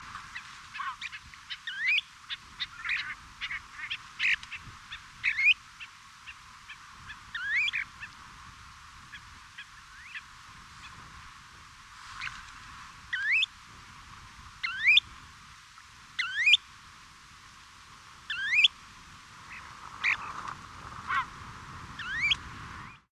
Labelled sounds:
Snowy Plover (Charadrius nivosus)
- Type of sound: call
- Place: Laguna Paraiso, Lima, Peru
- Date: 2008-07-23 12:00
- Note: ID certainty 100%. (Archiv. tape 531 side A track 82 seq. A)